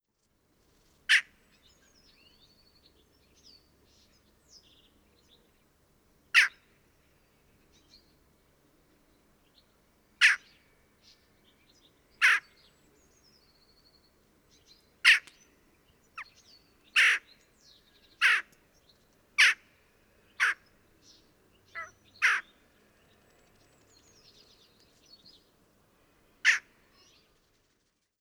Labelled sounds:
Western Jackdaw (Coloeus monedula)
- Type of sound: call
- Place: Umeå stad, Västerbottens län, Sweden
- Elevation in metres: 10
- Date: 2021-03-13 10:00